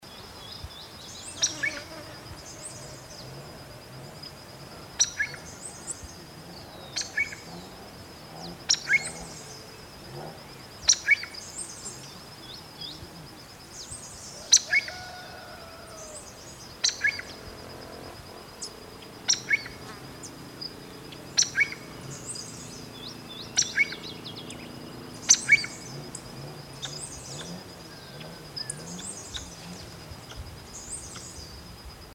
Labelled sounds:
Groove-billed Ani (Crotophaga sulcirostris)
- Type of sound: call
- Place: Azuay: upper Yunguilla Valley, Ecuador
- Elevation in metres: 1650
- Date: 2007-03-12 09:55